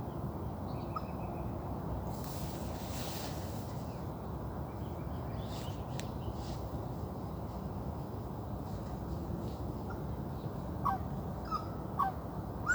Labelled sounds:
Silver-backed Butcherbird (Cracticus argenteus)
- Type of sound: call, song
- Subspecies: colletti
- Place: Hidden Valley, City of Darwin, Northern Territory, Australia
- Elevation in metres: 30
- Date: 2023-08-04 07:39